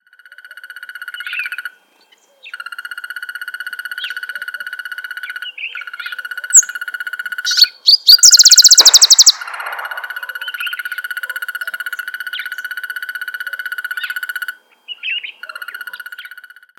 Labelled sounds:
White-bellied Sunbird (Cinnyris talatala)
- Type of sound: Gun shot, song
- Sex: male
- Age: adult
- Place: City of Matlosana (near Klerksdorp), Southern DC, North West, South Africa
- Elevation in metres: 1400
- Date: 2021-06-19 08:00